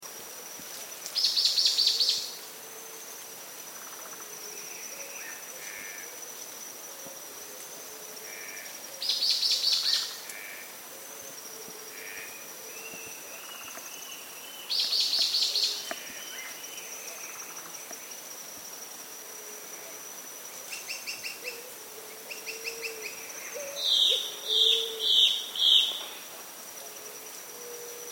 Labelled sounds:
Black-billed Scythebill (Campylorhamphus falcularius)
- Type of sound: call
- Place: Parque Estadual Lago Azul, Campo Mourao, Paraná, Brazil
- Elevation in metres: 630
- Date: 2012-09-01
- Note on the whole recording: Não avistada/unseen